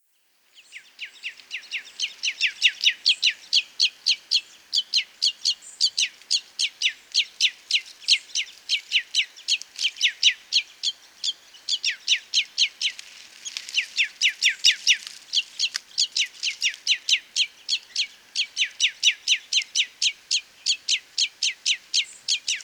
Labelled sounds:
Parrot Crossbill (Loxia pytyopsittacus)
- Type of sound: begging call
- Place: Kölmyrorna, Falun Municipality, Dalarnas län, Sweden
- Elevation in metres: 220
- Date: 2020-07-07 14:00